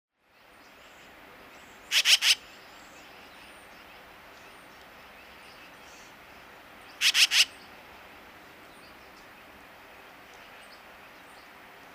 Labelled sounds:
Yellow-billed Magpie (Pica nuttalli)
- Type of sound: call
- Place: Lone Tree Rd (near Hollister), San Benito County, California, United States
- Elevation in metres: 170
- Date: 2017-01-25 08:31
- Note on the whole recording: perched on a tree above me